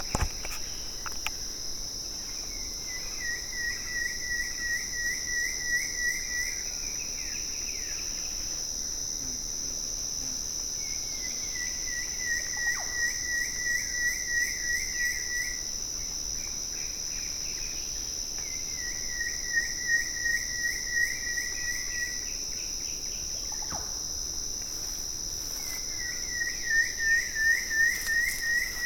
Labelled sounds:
Fulvous Antshrike (Frederickena fulva)
- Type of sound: song
- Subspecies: fulva
- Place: Rio Bigal Biological Reserve, Orellana, Ecuador
- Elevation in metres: 900
- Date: 2017-12-06 09:00